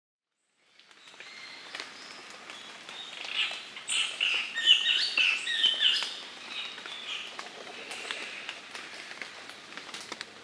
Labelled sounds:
Bridled Honeyeater (Bolemoreus frenatus)
- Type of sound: song
- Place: Mt Lewis, Atherton Tableland, Qld, Australia
- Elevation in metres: 1000
- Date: 2020-01-15 09:00